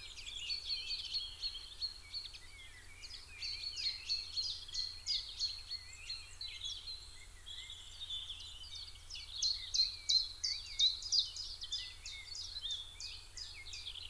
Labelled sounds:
Common Chiffchaff (Phylloscopus collybita)
- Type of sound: song